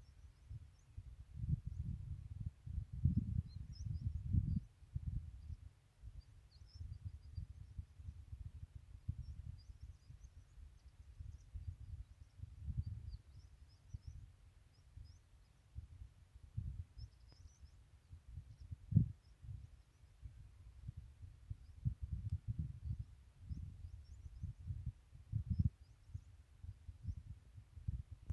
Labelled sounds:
Horned Lark (Eremophila alpestris)